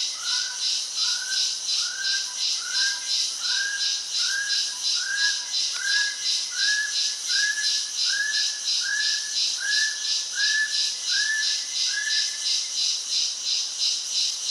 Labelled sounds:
Malayan Partridge (Arborophila campbelli)
- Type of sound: song